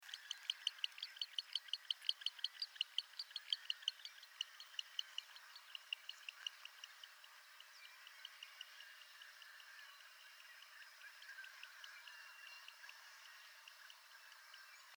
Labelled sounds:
American Barn Owl (Tyto furcata)
- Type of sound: clicking
- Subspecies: pratincola
- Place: Whitewater Draw WA, near McNeal, Cochise Co, Arizona, United States
- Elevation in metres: 1200
- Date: 2020-05-10 04:54
- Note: three birds seen in flight outside the nest box, at least a couple heading toward the main riparian clump, presumably to roost